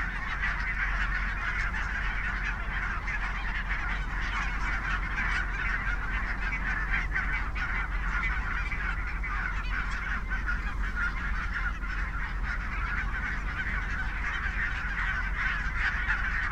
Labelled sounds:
Barnacle Goose (Branta leucopsis)